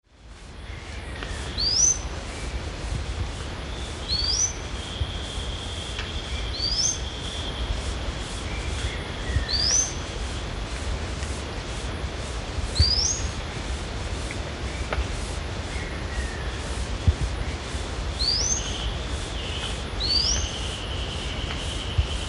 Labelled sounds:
Blue-rumped Manakin (Lepidothrix isidorei)
- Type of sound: call
- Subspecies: isidorei
- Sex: male
- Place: Morona-Santiago: w-slope Cord. de Cutucú, Ecuador
- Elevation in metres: 1450
- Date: 2002-08-23 07:30